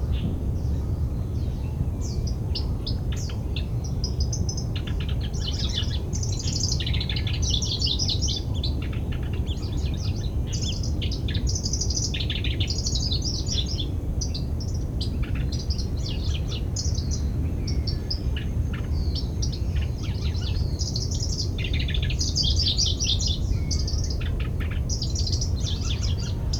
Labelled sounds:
Styan's Grasshopper Warbler (Helopsaltes pleskei)
- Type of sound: song